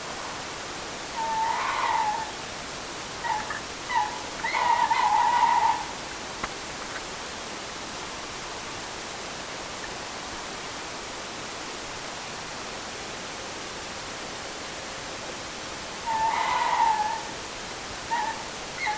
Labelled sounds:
Tawny Owl (Strix aluco)
- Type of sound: call